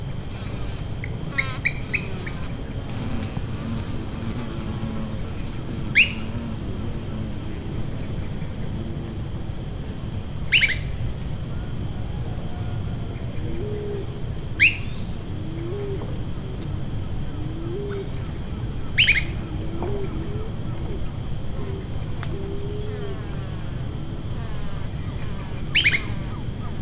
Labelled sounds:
Stripe-necked Tody-Tyrant (Hemitriccus striaticollis)
- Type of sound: song
- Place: c16 km W Guayara, Beni, BO, Bolivia
- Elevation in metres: 150
- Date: 2005-03-10 08:00
- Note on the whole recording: Habitat: Short stature dry forest. Weather: Hot, humid. Perch height: 3m. Distance to observer: 5m. Id-ed by: Sight. Sex of main vocalizer: ?. Number vocalizing: 1